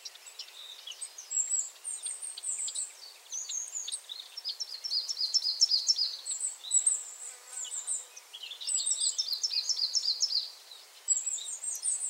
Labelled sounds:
Coal Tit (Periparus ater)